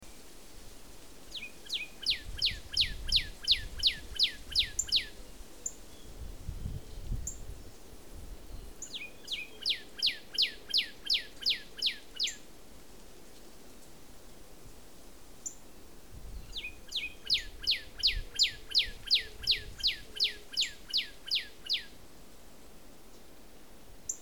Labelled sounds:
Northern Cardinal (Cardinalis cardinalis)
- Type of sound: song
- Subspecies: saturatus
- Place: Cozumel Island, Mexico
- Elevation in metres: 10
- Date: 2009-04-25 07:09
- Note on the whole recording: Theres is also a call of the female Cardinal in the background